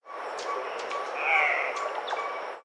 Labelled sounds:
Andean Cock-of-the-rock (Rupicola peruvianus)
- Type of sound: call
- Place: Abra Patricia road, San Martín, Peru
- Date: 2007-12-28 17:50
- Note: ID certainty 100%. (Archiv. tape 523 side A track 49 seq. B)